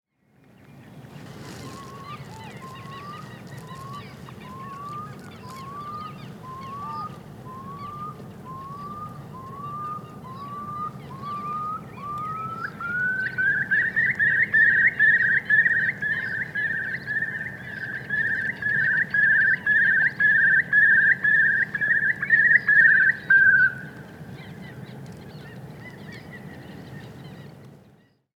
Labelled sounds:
Eurasian Curlew (Numenius arquata)
- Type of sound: song
- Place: Storsjödeltat, Ljungdalen Jämtland, Sweden
- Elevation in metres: 550
- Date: 2022-06-02 18:00